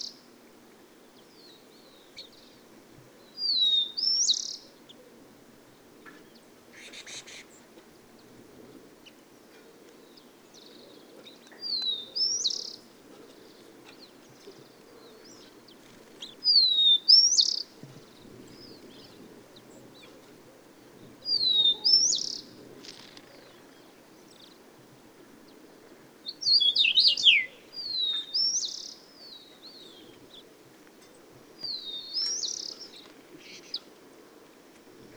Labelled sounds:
Rufous-collared Sparrow (Zonotrichia capensis)
- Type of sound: song